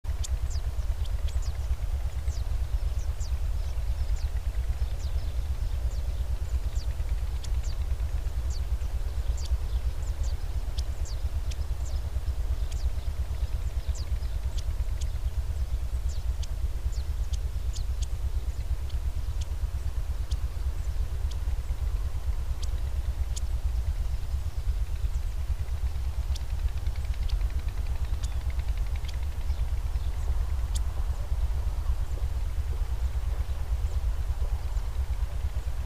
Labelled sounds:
Zitting Cisticola (Cisticola juncidis)
- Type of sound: call
- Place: sidi moussa-oualidia, el jadida, marruecos, Morocco
- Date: 2017-06-19